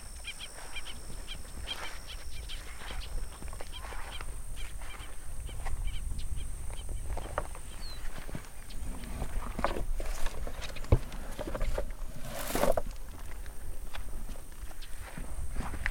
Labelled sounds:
Ibera Seedeater (Sporophila digiacomoi)
- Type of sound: song